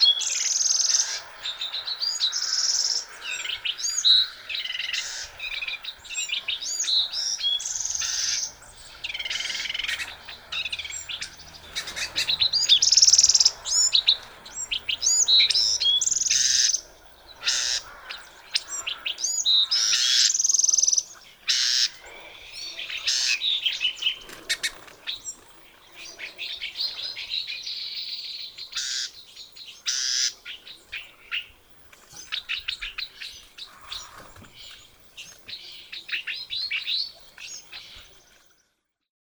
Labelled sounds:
Bewick's Wren (Thryomanes bewickii)